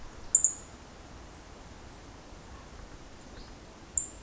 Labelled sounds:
Song Thrush (Turdus philomelos)
- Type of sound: call
- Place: Lotnisko (near Jastarnia), Powiat pucki, Pomorskie, Poland
- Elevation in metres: 0
- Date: 2020-10-12 16:00